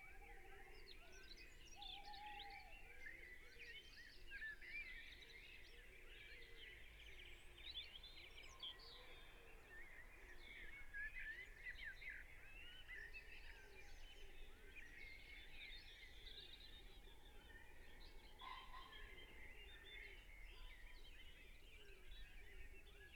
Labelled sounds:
Tawny Owl (Strix aluco)
- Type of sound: call